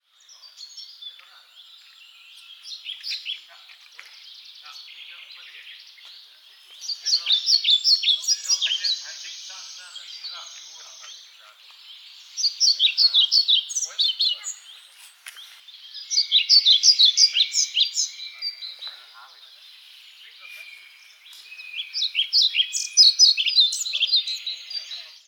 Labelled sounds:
European Pied Flycatcher (Ficedula hypoleuca)
- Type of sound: song
- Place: Boxtel, Boxtel, Noord-Brabant, Netherlands
- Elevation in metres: 20
- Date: 2019-05-25 10:00